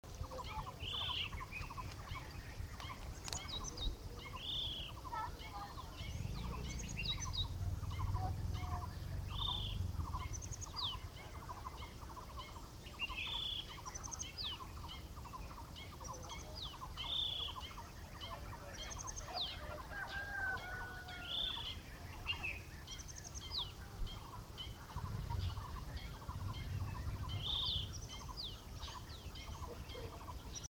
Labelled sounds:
Chestnut-bellied Nuthatch (Sitta cinnamoventris)
- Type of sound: call, song
- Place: Shanti Stupa, Pokhara, Nepal
- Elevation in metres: 1200
- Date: 2017-04-09 06:19